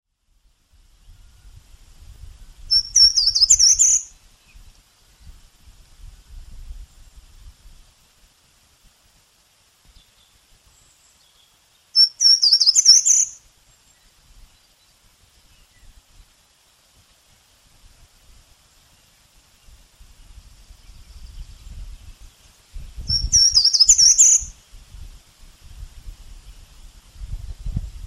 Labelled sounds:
Short-toed Treecreeper (Certhia brachydactyla)
- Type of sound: song
- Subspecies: brachydactyla
- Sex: male
- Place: Dabravata, Strelcha, Pazardzhik Province, Bulgaria
- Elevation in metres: 480
- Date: 2015-03-28 16:40